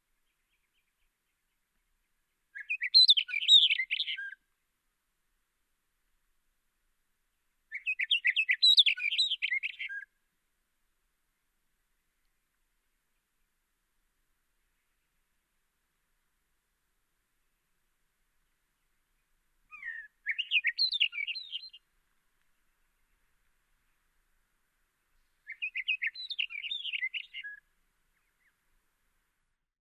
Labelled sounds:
Hume's Wheatear (Oenanthe albonigra)
- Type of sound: song